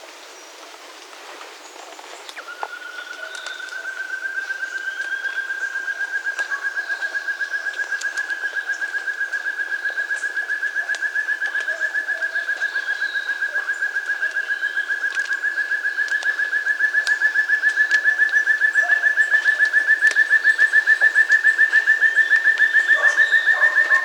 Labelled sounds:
Barred Antthrush (Chamaeza mollissima)
- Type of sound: song
- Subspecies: mollissima
- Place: Cabañas San Isidro, Cosanga, Quijos, Napo, Ecuador
- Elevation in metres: 2100
- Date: 2002-11-19 00:00